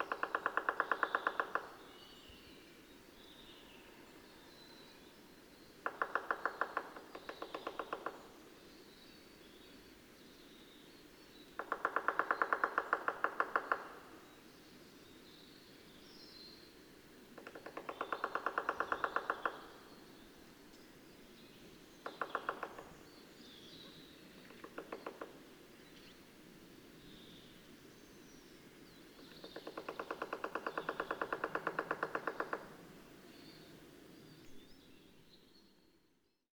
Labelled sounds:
Eurasian Three-toed Woodpecker (Picoides tridactylus)